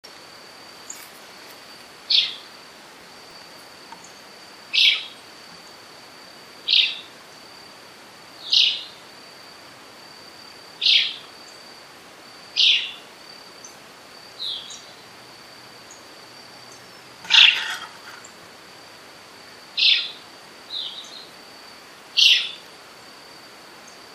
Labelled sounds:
Scalloped Woodcreeper (Lepidocolaptes falcinellus)
- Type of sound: song
- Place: São Francisco de Paula, FLONA, Rio Grande do Sul, Brazil
- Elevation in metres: 900
- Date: 2018-03-05 08:58